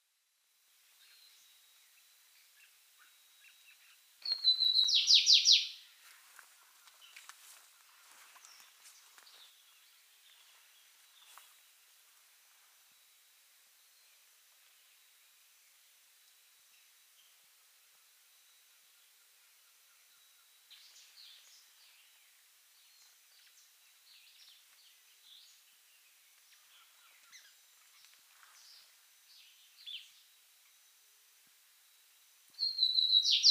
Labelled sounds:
Flavescent Warbler (Myiothlypis flaveola)
- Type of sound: song